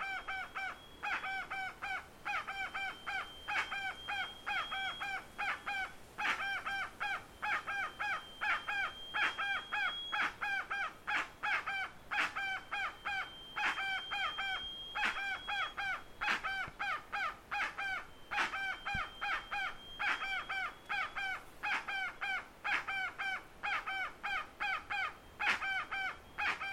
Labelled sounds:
Dusky-legged Guan (Penelope obscura)
- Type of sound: alarm call